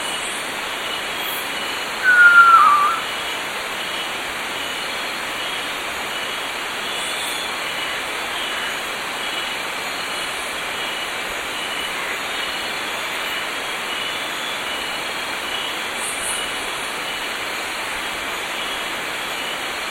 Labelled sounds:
Bornean Frogmouth (Batrachostomus mixtus)
- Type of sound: song
- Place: Paya Maga, Sarawak, Borneo, Malaysia
- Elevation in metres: 1200
- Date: 2014-11-02 20:30